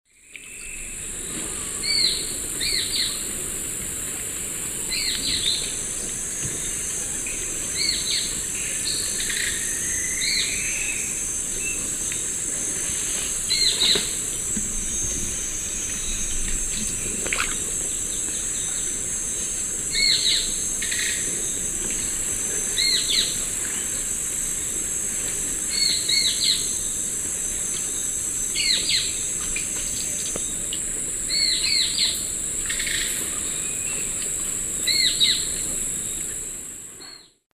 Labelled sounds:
Amazonian Streaked Antwren (Myrmotherula multostriata)
- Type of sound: call
- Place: Orellana: Laguna Añangu ('Napo Wildlife Center'), s-bank Río Napo, Ecuador
- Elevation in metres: 230